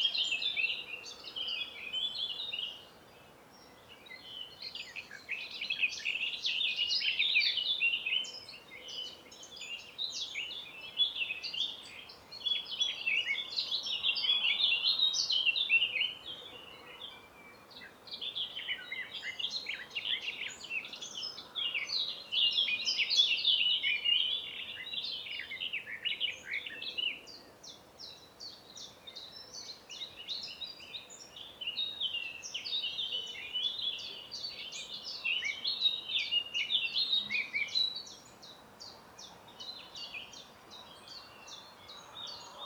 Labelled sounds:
Garden Warbler (Sylvia borin)
- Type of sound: song